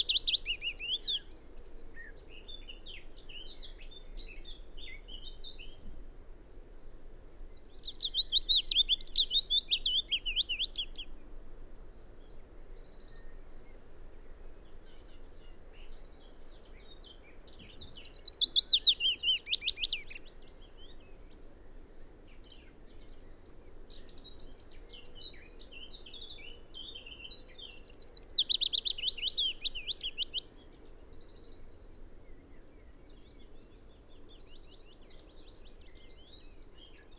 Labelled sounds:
Willow Warbler (Phylloscopus trochilus)
- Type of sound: song